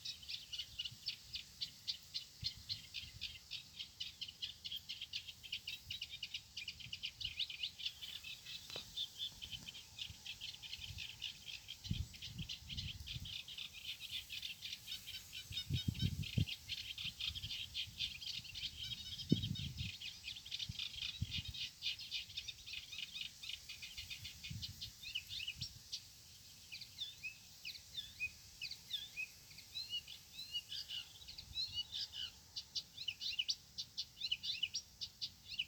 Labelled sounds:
Eurasian Reed Warbler (Acrocephalus scirpaceus)